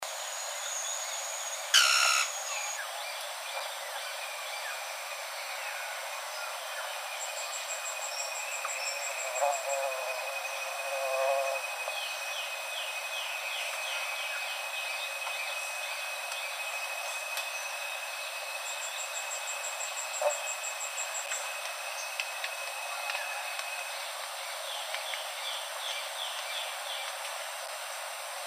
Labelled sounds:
Southern Bentbill (Oncostoma olivaceum)
- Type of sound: song
- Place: RNA El Paujil, Serrania de las Quinchas, Santander, Colombia
- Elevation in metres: 290
- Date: 2007-06-12 07:24